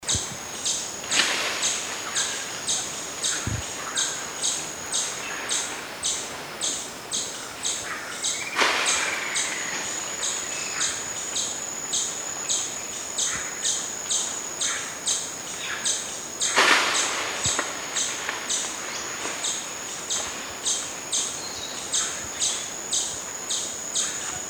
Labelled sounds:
Long-tailed Hermit (Phaethornis superciliosus)
- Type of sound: call
- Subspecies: superciliosus
- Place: Brazil Estrada do Neri, Parque Nacional do Viruá, Caracaraí, Roraima, Brazil
- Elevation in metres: 70
- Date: 2011-01-26 08:00